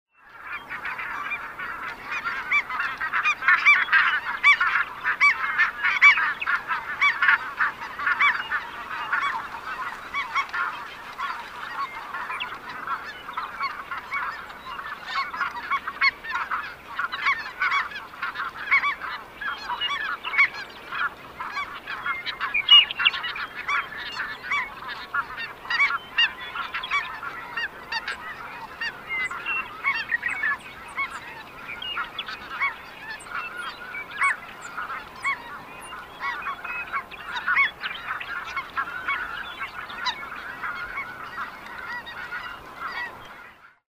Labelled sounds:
Ross's Goose (Anser rossii)
- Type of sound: flight call
- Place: Vendel Road, Salton Sea NWR, Brawley, Imperial County, California, United States
- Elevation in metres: -70
- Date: 2018-01-19 10:46
- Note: distant flock in flight over geese flock on field, too far to ID by sight